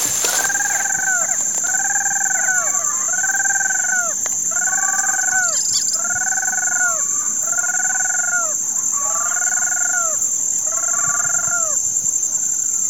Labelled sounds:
Ash-throated Crake (Mustelirallus albicollis)
- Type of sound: song
- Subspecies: albicollis
- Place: Tremembé, São Paulo, Brazil
- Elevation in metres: 550
- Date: 2019-01-16 18:30